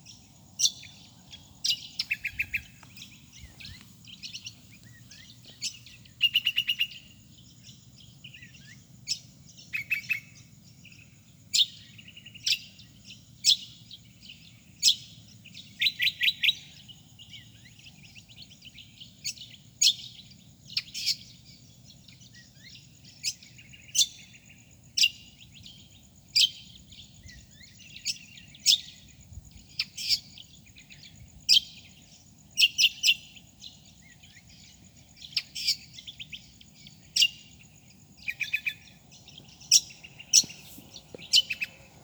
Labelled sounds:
Brown Honeyeater (Lichmera indistincta)
- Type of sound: dawn song
- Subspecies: indistincta
- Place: Nightcliff, Darwin Municipality, Northern Territory, Australia
- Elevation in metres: 10
- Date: 2024-05-01 06:02